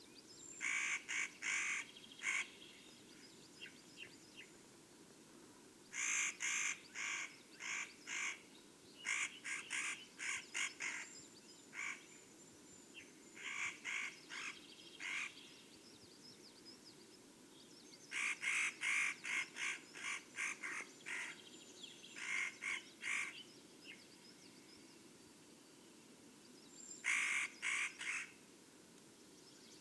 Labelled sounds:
Spotted Nutcracker (Nucifraga caryocatactes)
- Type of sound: alarm call, call
- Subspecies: caryocatactes
- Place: Arrondissement de Saint-Jean-de-Maurienne (near Villarodin-Bourget), Savoie, Auvergne-Rhône-Alpes, France
- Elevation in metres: 1900
- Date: 2022-05-28 10:30